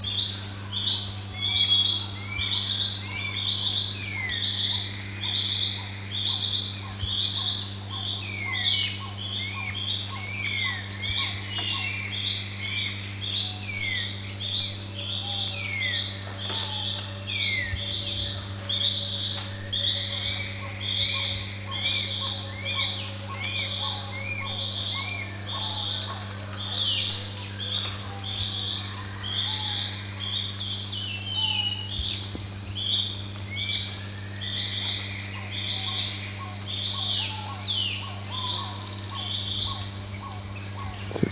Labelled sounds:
Chestnut-shouldered Antwren (Euchrepomis humeralis)
- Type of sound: song
- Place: Cocha Cashu Biological Station, Manu National Park, Peru
- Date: 2001-10-02
- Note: Certainty: 80%. one burst of song. Habitat: Evergreen lowland forest, Flood plain forest. Ref: CC12A394